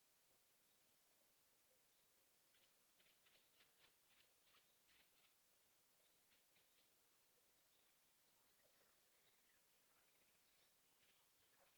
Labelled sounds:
Eurasian Reed Warbler (Acrocephalus scirpaceus)
- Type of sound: song
- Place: La Puye, Vienne, Nouvelle-Aquitaine, France
- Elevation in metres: 110
- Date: 2020-07-03 10:00
- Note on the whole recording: Reed bed on a pound